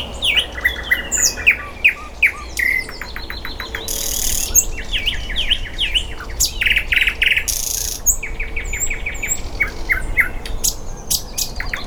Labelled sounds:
Thrush Nightingale (Luscinia luscinia)
- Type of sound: song